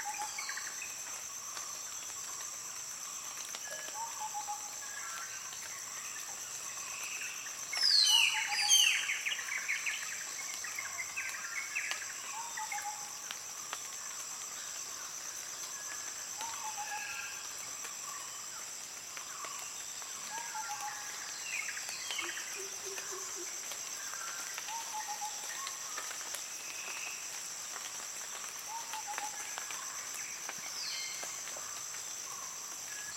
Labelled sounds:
Southern Hill Myna (Gracula indica)